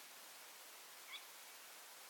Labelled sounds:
Spotted Crake (Porzana porzana)
- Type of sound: flight call
- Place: Arrondissement de Chinon (near Savigné-sur-Lathan), Indre-et-Loire, Centre-Val de Loire, France
- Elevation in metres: 90
- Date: 2022-03-13 23:30